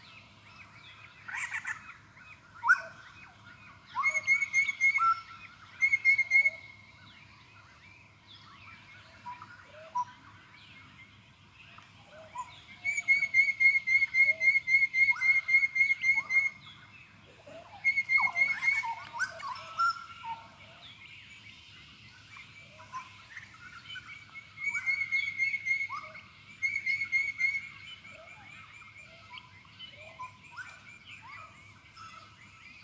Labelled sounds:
Silver-backed Butcherbird (Cracticus argenteus)
- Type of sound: dawn song
- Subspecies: colletti
- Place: Batchelor, Coomalie Shire, Northern Territory, Australia
- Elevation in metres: 110
- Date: 2021-08-22 06:35